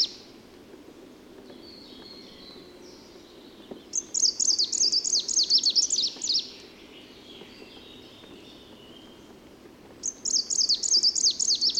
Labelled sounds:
Greenish Warbler (Phylloscopus trochiloides)
- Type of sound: song